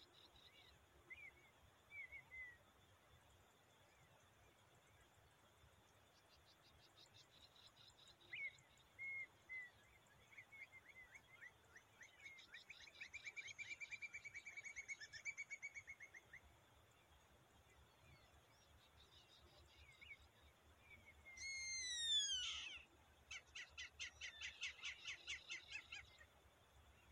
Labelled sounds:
Chimango Caracara (Milvago chimango)
- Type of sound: song